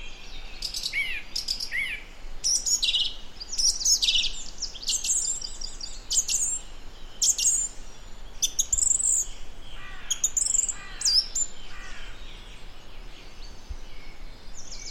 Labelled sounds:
Song Thrush (Turdus philomelos)
- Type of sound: song